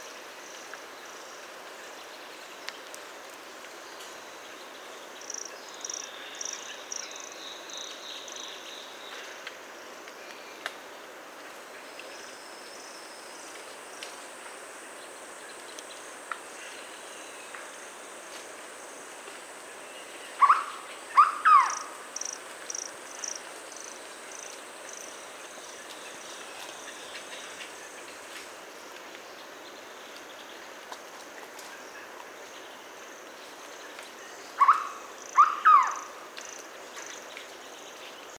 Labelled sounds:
Hooded Berryeater (Carpornis cucullata)
- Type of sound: song